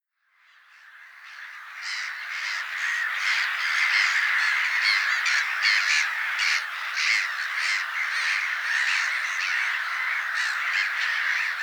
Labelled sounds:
Black-headed Gull (Chroicocephalus ridibundus)
- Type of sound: call
- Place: Rieselfelder, Münster, Nordrhein-Westfalen, Germany
- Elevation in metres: 50
- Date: 2017-05-07 12:52